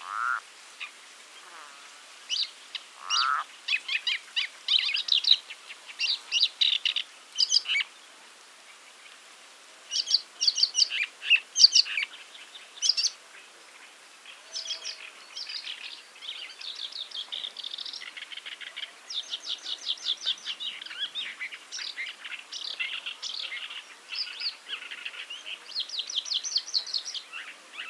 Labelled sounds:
Paddyfield Warbler (Acrocephalus agricola)
- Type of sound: song